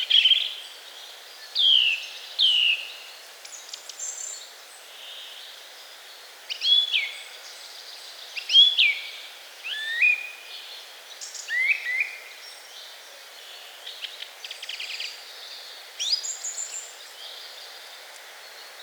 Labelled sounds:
Song Thrush (Turdus philomelos)